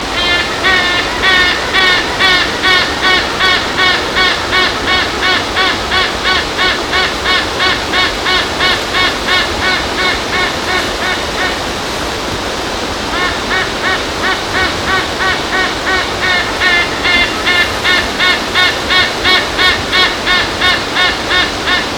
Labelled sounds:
Silvery-cheeked Hornbill (Bycanistes brevis)
- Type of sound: Song
- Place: Kimhandu Hill, Uluguru South F.R, Morogoro Region, Tanzania
- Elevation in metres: 1510
- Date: 1993-10-12 05:50